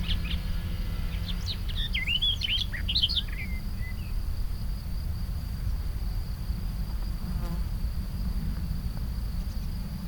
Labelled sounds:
Barred Warbler (Curruca nisoria)